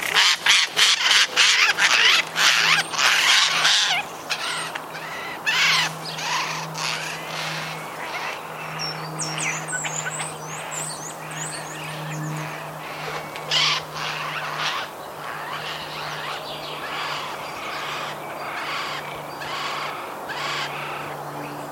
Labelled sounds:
Eurasian Jay (Garrulus glandarius)